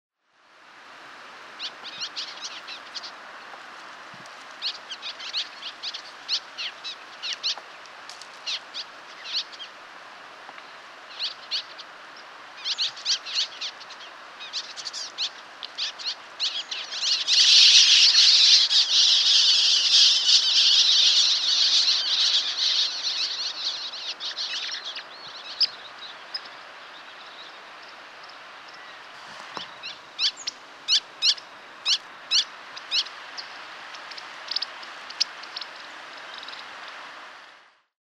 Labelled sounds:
Fawn-breasted Waxbill (Estrilda paludicola)
- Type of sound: call
- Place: Mutinondo Wilderness area, Northern Province, Zambia
- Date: 2016-09-12 17:00
- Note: First perched, then in flight